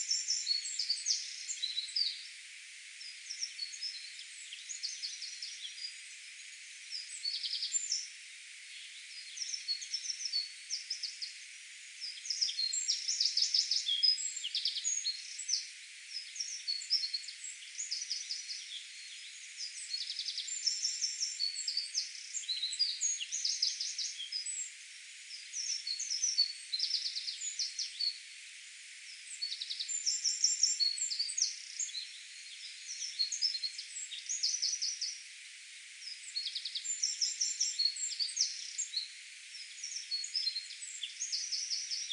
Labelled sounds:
Eurasian Wren (Troglodytes troglodytes)
- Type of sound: song